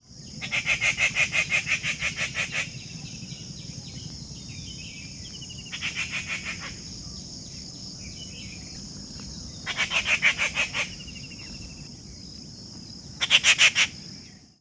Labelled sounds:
Rufous Treepie (Dendrocitta vagabunda)
- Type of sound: call
- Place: Kalia Upazila, Narail, Khulna Division, Bangladesh
- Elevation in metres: 10
- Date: 2015-05-12 12:00